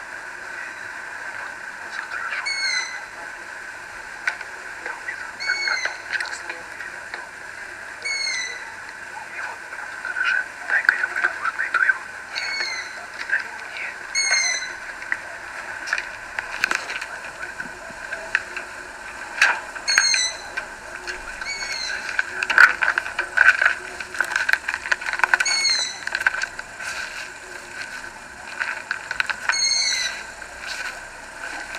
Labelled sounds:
Long-eared Owl (Asio otus)
- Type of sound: begging call